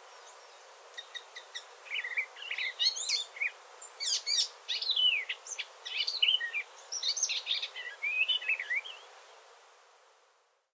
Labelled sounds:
Icterine Warbler (Hippolais icterina)
- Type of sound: song